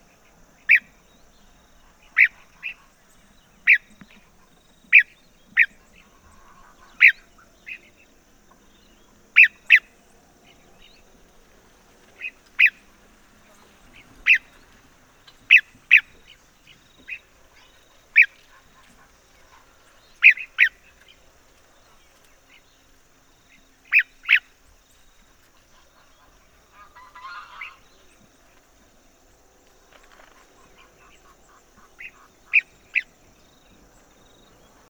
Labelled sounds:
Maranon Crescentchest (Melanopareia maranonica)
- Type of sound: call